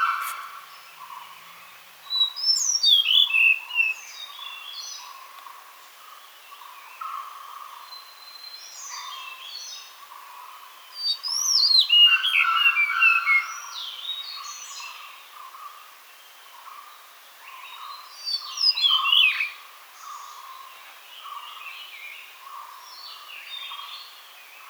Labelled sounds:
White-bellied Blue Robin (Sholicola albiventris)
- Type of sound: song